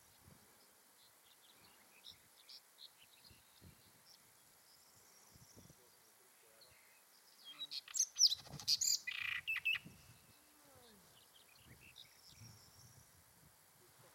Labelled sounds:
White-throated Robin (Irania gutturalis)
- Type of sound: song